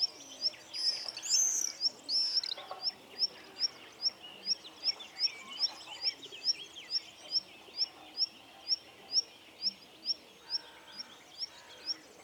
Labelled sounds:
Black Redstart (Phoenicurus ochruros)
- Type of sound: song